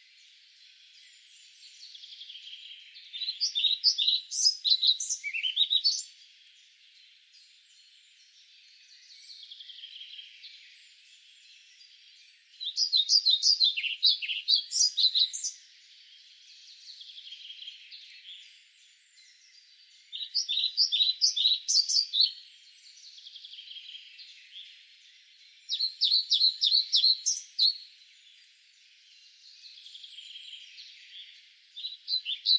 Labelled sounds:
European Pied Flycatcher (Ficedula hypoleuca)
- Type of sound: song